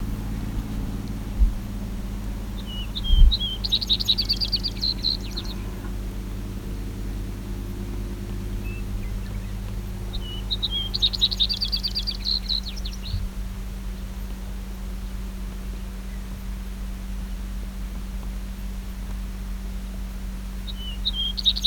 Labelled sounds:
Vesper Sparrow (Pooecetes gramineus)
- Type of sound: song
- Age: adult
- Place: Ellensburg, Kittitas County, Washington, United States
- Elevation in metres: 320
- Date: 2020-04-04 08:26
- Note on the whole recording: Recorded with Voice Record Pro on iPhone7, normalized to -3dB and converted to mp3. Beginning and end trimmed to remove noises by the recordist but otherwise no modifications. Bird was singing from the top row of the fence along the highway, about 4 feet off the ground, in a large area of sagebrush habitat